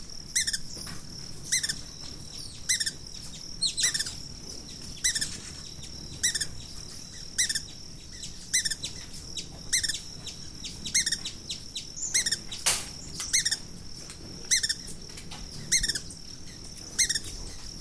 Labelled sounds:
Brazilian Ruby (Clytolaema rubricauda)
- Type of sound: song
- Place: Ubatuba, SP. Folha Seca, Brazil
- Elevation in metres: 10
- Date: 2019-06-20 17:00